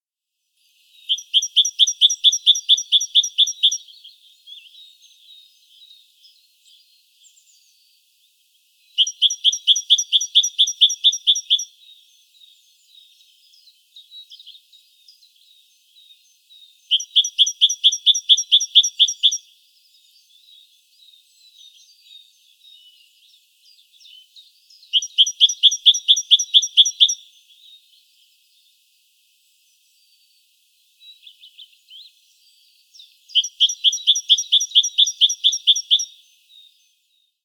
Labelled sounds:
Great Tit (Parus major)
- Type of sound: song
- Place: Kreistannen-Sued, Weddingstedt, Dithmarschen, Schleswig-Holstein, Germany
- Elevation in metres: 10
- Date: 2013-04-25 11:47
- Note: At the rim of a forest